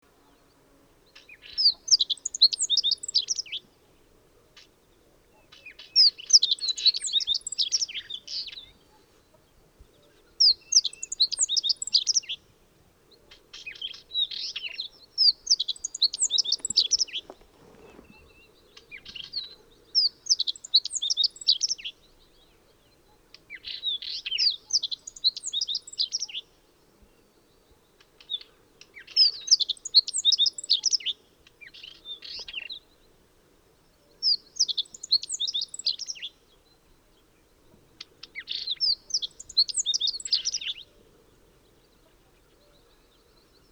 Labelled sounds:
Meadow Bunting (Emberiza cioides)
- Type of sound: song
- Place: Dzhidinskiy rayon, Buryatia, Russian Federation
- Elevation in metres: 650
- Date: 2011-06-07